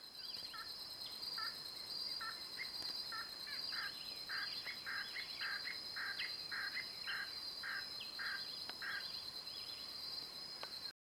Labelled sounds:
Rio de Janeiro Antbird (Cercomacra brasiliana)
- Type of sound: call, song
- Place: Fazenda Estiva - Dom Joaquim, Minas Gerais, Brazil
- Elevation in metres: 650
- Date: 2013-11-20 09:00
- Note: Two individuals viewed on a Atlantic Forest edge